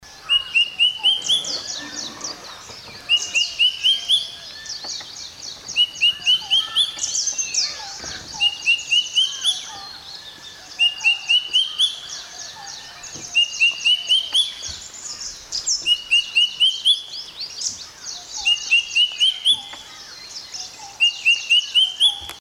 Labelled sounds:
Fork-tailed Drongo-Cuckoo (Surniculus dicruroides)
- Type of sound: call
- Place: Dhikala Forest Rest House, Jim Corbett National Park, Uttaranchal, India
- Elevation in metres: 380
- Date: 2009-05-22 17:00